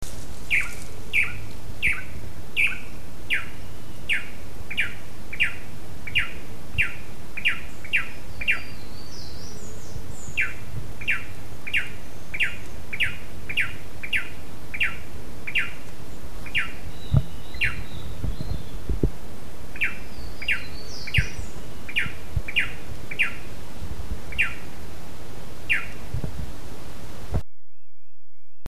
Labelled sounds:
Blue Manakin (Chiroxiphia caudata)
- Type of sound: call
- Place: Parque Estadual Mata dos Godoy, Londrina, Parana, Brazil
- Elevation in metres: 600
- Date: 2010-07-24 10:32